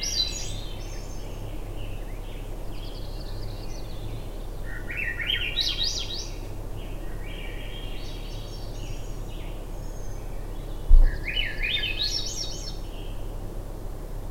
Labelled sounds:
Swainson's Thrush (Catharus ustulatus)
- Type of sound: song